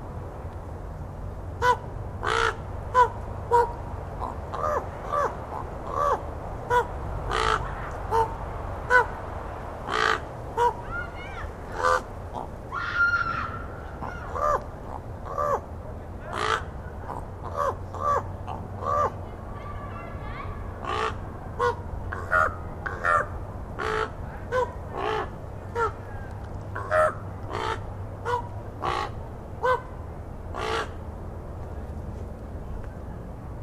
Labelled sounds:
Northern Raven (Corvus corax)
- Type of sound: call